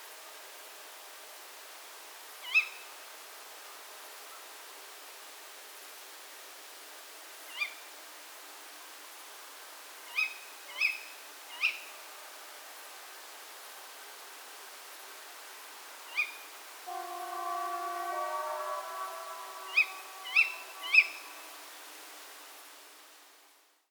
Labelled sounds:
Tawny Owl (Strix aluco)
- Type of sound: call